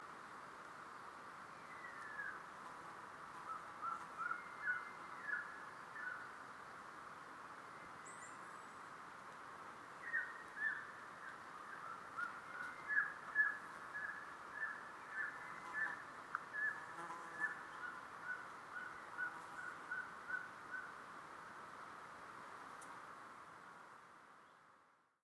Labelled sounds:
Short-toed Snake Eagle (Circaetus gallicus)
- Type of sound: flight call
- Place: Lées-Athas, Pyrénées-Atlantiques, Nouvelle-Aquitaine, France
- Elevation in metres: 1400
- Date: 2020-07-26 17:30